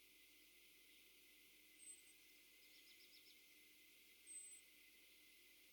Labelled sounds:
European Robin (Erithacus rubecula)
- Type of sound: flight call
- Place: Plaça Vila VNG - Catalunya, Spain
- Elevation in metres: 20
- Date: 2020-04-11 07:26